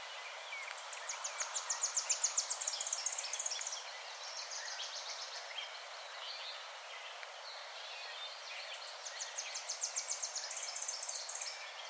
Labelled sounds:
Tennessee Warbler (Leiothlypis peregrina)
- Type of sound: song
- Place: Verona (near Durhamville), Oneida County, New York, United States
- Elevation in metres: 120
- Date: 2019-05-25 09:30
- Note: Audio amplified and low-pass filtered Tennessee Warbler or Blue-winged Warbler alternate song? Both species seen nearby. Habitat was marshy 2nd growth Upstate New York, Verona Beach State Park